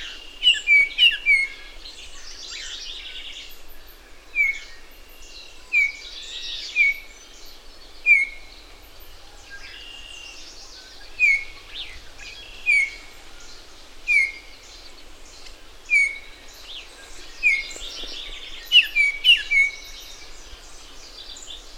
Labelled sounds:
Baltimore Oriole (Icterus galbula)
- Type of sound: song